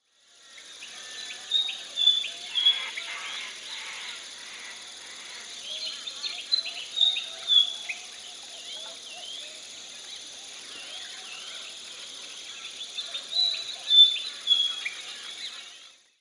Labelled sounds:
Northern Fantail (Rhipidura rufiventris)
- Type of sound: song
- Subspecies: isura
- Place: Middle Point, Northern Territory, Australia
- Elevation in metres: 0
- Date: 2012-10-25 08:30